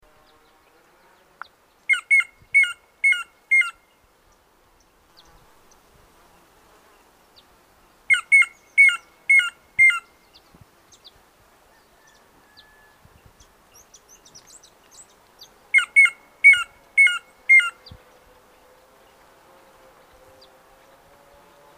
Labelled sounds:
Cajamarca Antpitta (Grallaria cajamarcae)
- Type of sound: song
- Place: Cruz Conga, Peru
- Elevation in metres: 3420
- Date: 2011-09-22